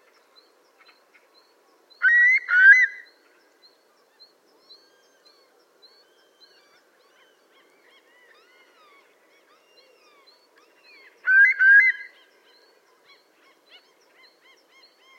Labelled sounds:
Eurasian Curlew (Numenius arquata)
- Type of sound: call